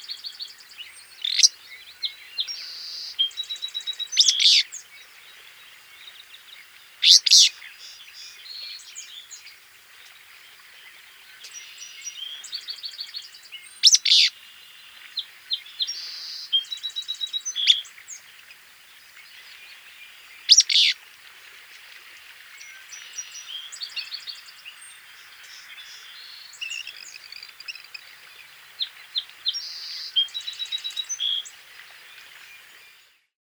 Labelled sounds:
Willow Flycatcher (Empidonax traillii)